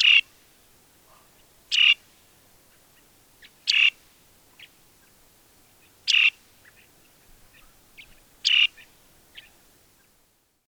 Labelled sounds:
Great Grey Shrike (Lanius excubitor)
- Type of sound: song